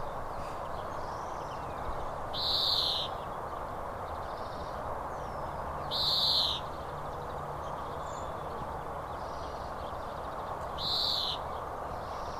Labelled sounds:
European Greenfinch (Chloris chloris)